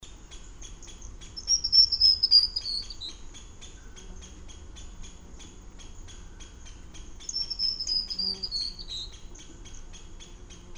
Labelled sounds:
Squamate Antbird (Myrmoderus squamosus)
- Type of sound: song
- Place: Serra do Mar State Park. Santa Virgínia, Brazil
- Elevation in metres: 900
- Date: 2001-08-27 09:11